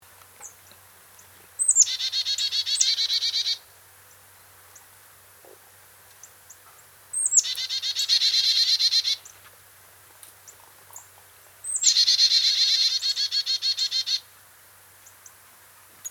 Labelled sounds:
Carolina Chickadee (Poecile carolinensis)
- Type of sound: call
- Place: 10043 Sayersbrook Road, Washington County, Missouri, United States
- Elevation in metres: 280
- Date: 2021-01-21 11:00
- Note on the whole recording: About 5m away in small tree with a bird feeder. Possibly alarming at my proximity to the feeder